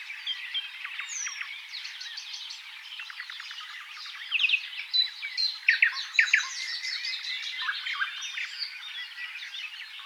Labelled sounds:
Eurasian Penduline Tit (Remiz pendulinus)
- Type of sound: call